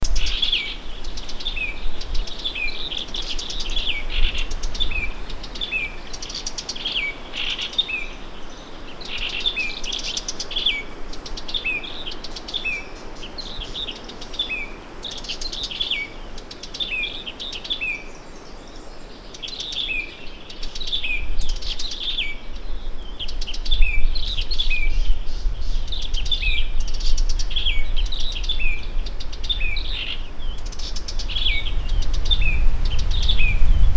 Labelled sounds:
Red-tailed Vanga (Calicalicus madagascariensis)
- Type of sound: call
- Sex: male
- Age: adult
- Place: Amber Mountain National Park, Madagascar
- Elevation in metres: 1100
- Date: 2020-10-20 16:15